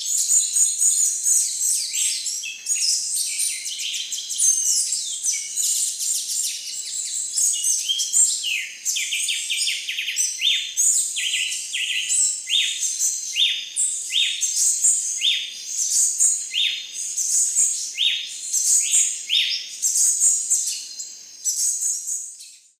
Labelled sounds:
Ochre-breasted Tanager (Chlorothraupis stolzmanni)
- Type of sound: dawn song